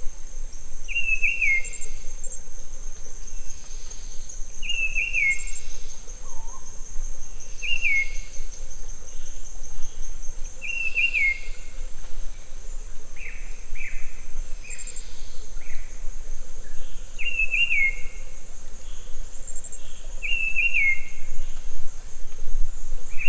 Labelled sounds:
White-breasted Wood Wren (Henicorhina leucosticta)
- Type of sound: song